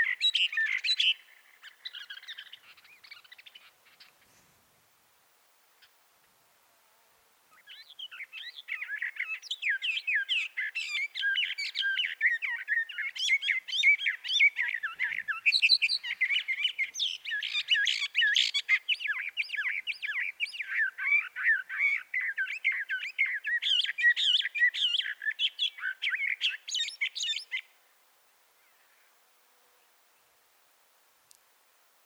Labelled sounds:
Bendire's Thrasher (Toxostoma bendirei)
- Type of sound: song